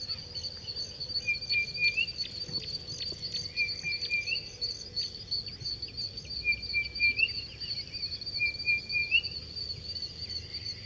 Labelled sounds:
Orange-breasted Bushshrike (Chlorophoneus sulfureopectus)
- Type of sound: song
- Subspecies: sulfureopectus
- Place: Jos Jarawa, Jos North, Plateau, Nigeria
- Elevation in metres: 1300
- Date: 2019-09-18 07:32